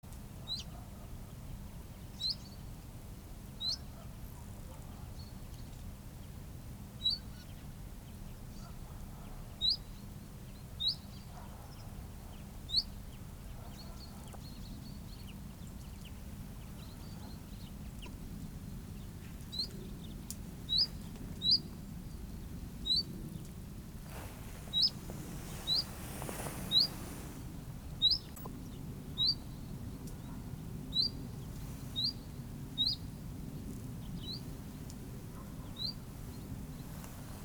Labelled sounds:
Common Chiffchaff (Phylloscopus collybita)
- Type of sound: call
- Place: Zvenigovsky District, Mari El Republic, Russian Federation
- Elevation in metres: 60
- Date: 2013-09-13 08:30